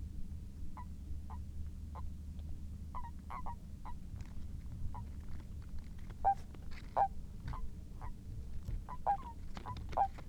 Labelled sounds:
Common Toad (Bufo bufo)
- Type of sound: advertisement call